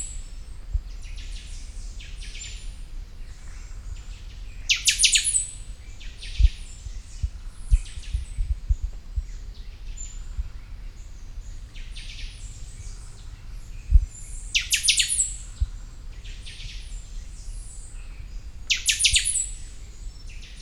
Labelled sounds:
Buffy-fronted Seedeater (Sporophila frontalis)
- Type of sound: song